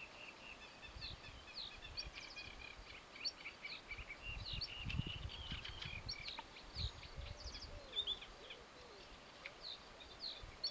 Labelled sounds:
Bluethroat (Luscinia svecica)